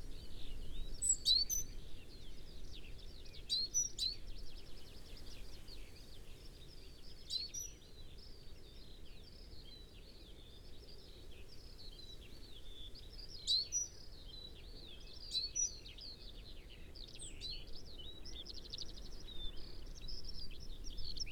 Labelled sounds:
Great Tit (Parus major)
- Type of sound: song